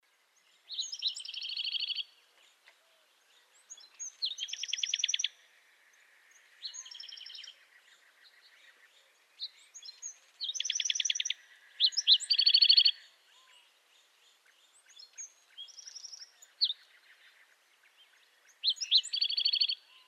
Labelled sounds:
Black-throated Sparrow (Amphispiza bilineata)
- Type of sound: song
- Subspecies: deserticola
- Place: Portal, Arizona, United States
- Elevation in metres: 1400
- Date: 2015-05-14 18:32
- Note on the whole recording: singing from an exposed perch on a short mesquite in desert scrub after rain showers